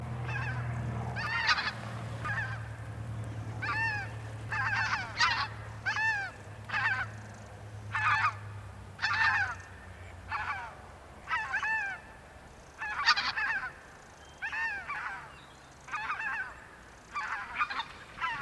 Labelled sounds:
Greater White-fronted Goose (Anser albifrons)
- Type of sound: call
- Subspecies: flavirostris
- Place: Porth Hellick Pool, St Mary's, Isles of Scilly, England, United Kingdom
- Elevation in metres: 2
- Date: 2013-01-09 13:43
- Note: Recording of six first winter (2nd cal-y) birds foraging on margins of small pool. Present at same location since late October 2012. Unfortunately this location is very close to busy airport. Video footage of this group can be found here. Recorded with LS-3 only (not with ME66) and recording unedited